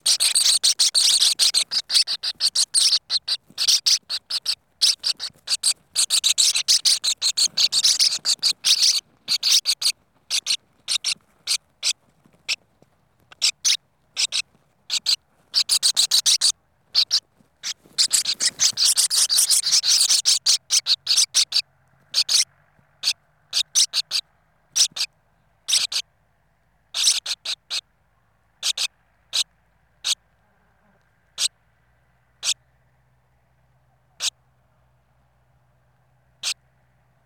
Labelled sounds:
Sand Martin (Riparia riparia)
- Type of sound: begging call
- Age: nestling
- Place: near Wylam, Tyne and Wear, England, United Kingdom
- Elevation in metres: 0
- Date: 1999-06-22 11:00
- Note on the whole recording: young fed in nest; very close, mic placed in nest